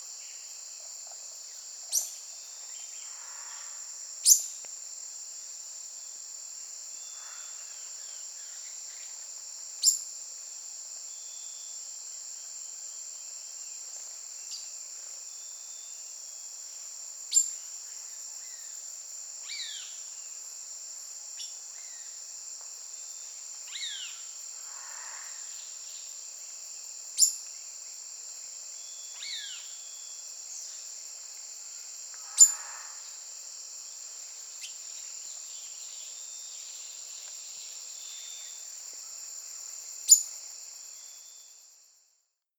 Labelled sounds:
Yellow-olive Flatbill (Tolmomyias sulphurescens)
- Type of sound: call
- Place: Reserva Natural Palmarí, Rio Javarí, AM, Brazil
- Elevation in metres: 80
- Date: 2018-09-25 08:00